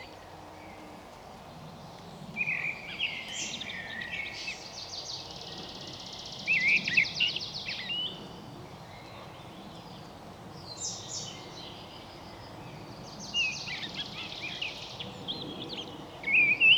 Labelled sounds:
Mistle Thrush (Turdus viscivorus)
- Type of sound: song